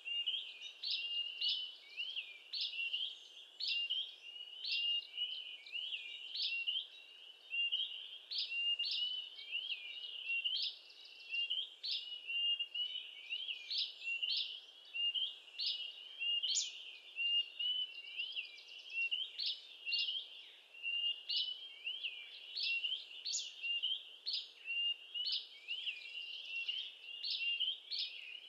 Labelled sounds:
Buff-breasted Flycatcher (Empidonax fulvifrons)
- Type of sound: dawn song